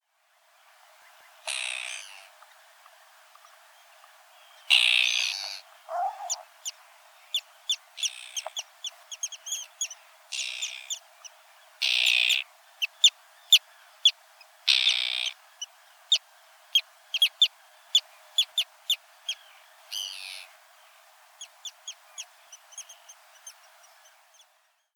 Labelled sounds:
Common Tern (Sterna hirundo)
- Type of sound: alarm call, flight call
- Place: Neufelder Koog, Dithmarschen, Schleswig-Holstein, Germany
- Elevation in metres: 0
- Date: 2013-07-13 10:56
- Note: At the rim of a breeding colony in the Elbe estuary